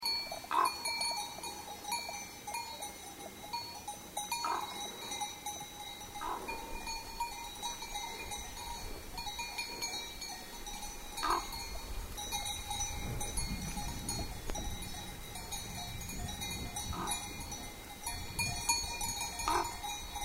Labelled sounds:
Northern Raven (Corvus corax)
- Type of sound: call, flapping of wings
- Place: Longchaumois, Jura, Franche-Comté, France
- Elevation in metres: 1100
- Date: 2015-08-17 14:30